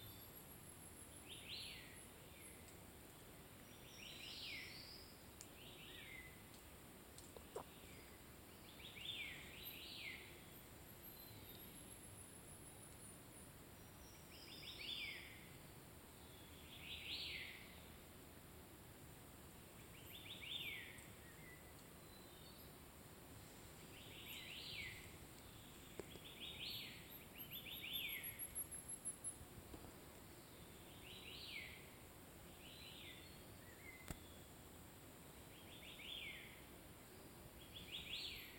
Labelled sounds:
Rusty Laughingthrush (Pterorhinus poecilorhynchus)